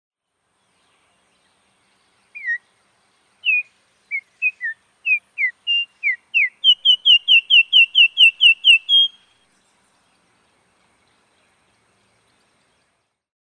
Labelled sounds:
Altamira Oriole (Icterus gularis)
- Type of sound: song
- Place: Bentsen-Rio Grande SP, Texas, United States
- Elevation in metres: 40
- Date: 2015-05-13 07:14
- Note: song from XC318514